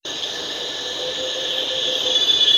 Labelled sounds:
Variegated Antpitta (Grallaria varia)
- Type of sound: song
- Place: Reserva Natural Salto Morato, Guaraqueçaba, Paraná, Brazil
- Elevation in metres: 30
- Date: 2014-01-14 18:30